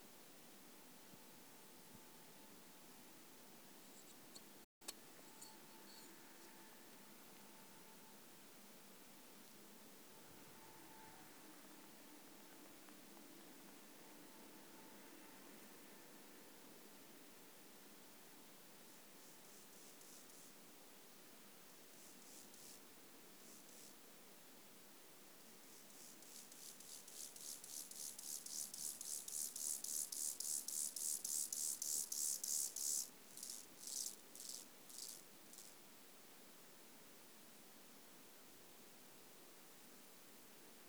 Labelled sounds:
Chorthippus mollis
- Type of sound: calling song